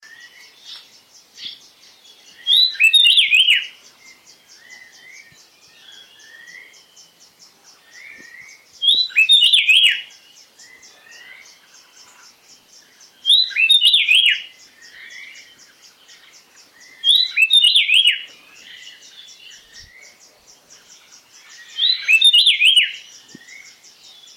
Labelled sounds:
Rufous-breasted Wren (Pheugopedius rutilus)
- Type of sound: song
- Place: Wilson Botanical Garden, Las Cruces, Puntaneras, Costa Rica
- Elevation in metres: 1200
- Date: 2014-03-26 07:00